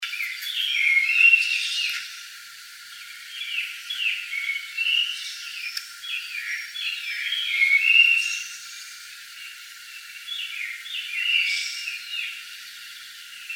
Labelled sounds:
Great Thrush (Turdus fuscater)
- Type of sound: song
- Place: Bogotá, Barrio La Macarena, Colombia
- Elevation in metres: 2664
- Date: 2020-05-24 05:22
- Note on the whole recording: Decreased noise. Audio amplification